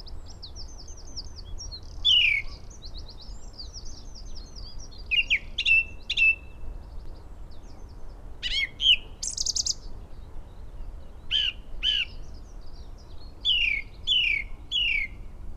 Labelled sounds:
Song Thrush (Turdus philomelos)
- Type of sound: song